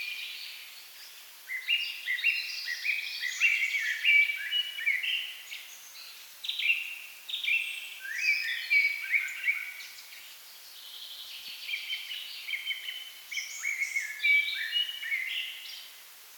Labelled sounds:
Mistle Thrush (Turdus viscivorus)
- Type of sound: song